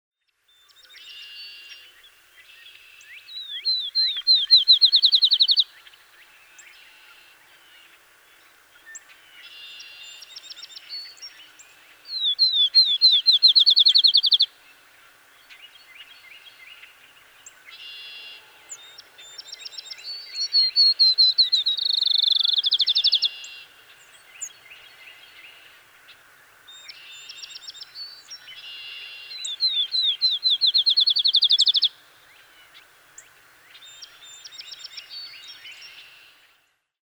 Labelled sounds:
Field Sparrow (Spizella pusilla)
- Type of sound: song
- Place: Lower Moreland (near Huntingdon Valley), Montgomery, Pennsylvania, United States
- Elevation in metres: 40
- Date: 2013-03-10 08:00